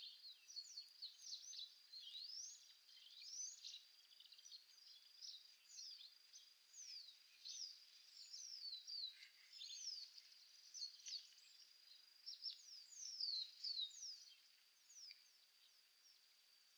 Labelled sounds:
Chinese Penduline Tit (Remiz consobrinus)
- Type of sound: song